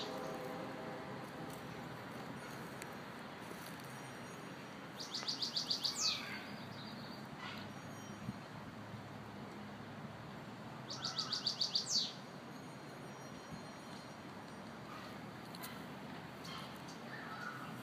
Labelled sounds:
Dark-eyed Junco (Junco hyemalis)
- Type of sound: song